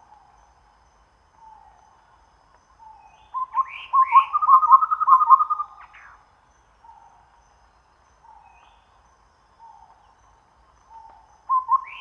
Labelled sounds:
Chestnut-rumped Babbler (Stachyris maculata)
- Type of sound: song